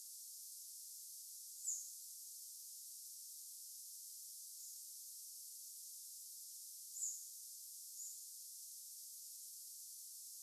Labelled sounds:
Hawfinch (Coccothraustes coccothraustes)
- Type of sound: call